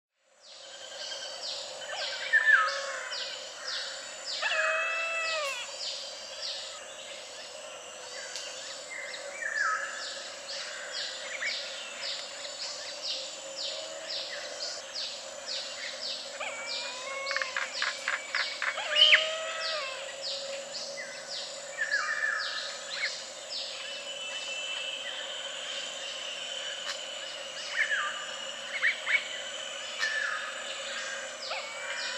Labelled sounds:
Brahminy Kite (Haliastur indus)
- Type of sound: call
- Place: Kuala Selangor, Selangor, Malaysia
- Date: 2014-06-09 10:00
- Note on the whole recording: Two birds flying above the mangroves